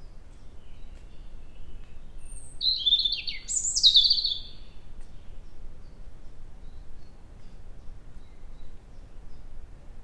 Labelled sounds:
European Robin (Erithacus rubecula)
- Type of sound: song